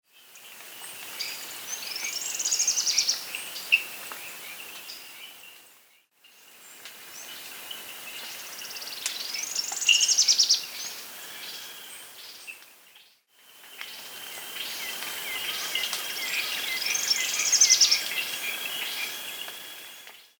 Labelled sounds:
Citrine Warbler (Myiothlypis luteoviridis)
- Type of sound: song
- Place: Esmeraldas: Cayapachupa, Cordillera de Toisán, Cotacachi-Cayapas Ecological Reserve, Ecuador
- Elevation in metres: 3100